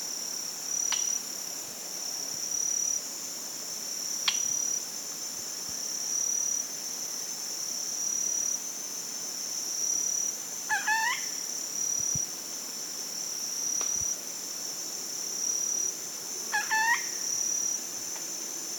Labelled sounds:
Ruddy Foliage-gleaner (Clibanornis rubiginosus)